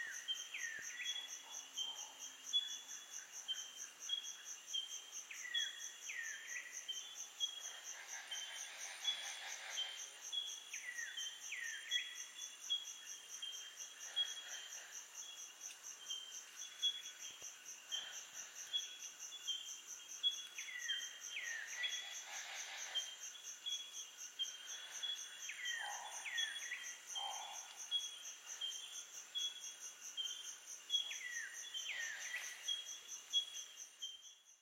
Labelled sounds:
African Emerald Cuckoo (Chrysococcyx cupreus)
- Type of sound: song